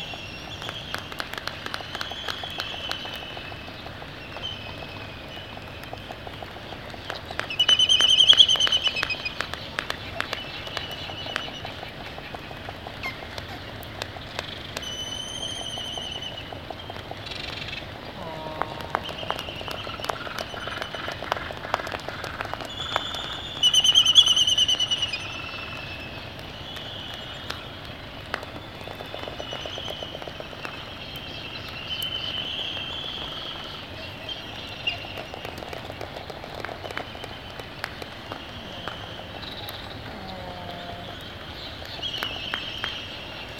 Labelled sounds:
Laysan Albatross (Phoebastria immutabilis)